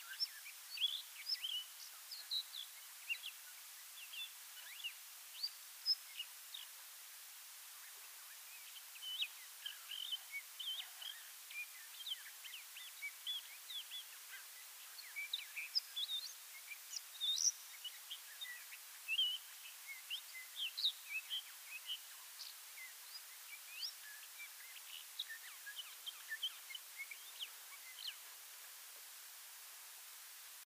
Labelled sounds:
Grey Thrasher (Toxostoma cinereum)
- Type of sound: song